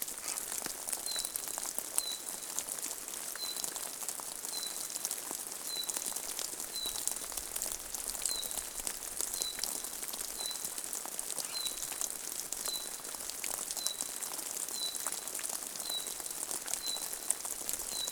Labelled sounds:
Common Chaffinch (Fringilla coelebs)
- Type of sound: call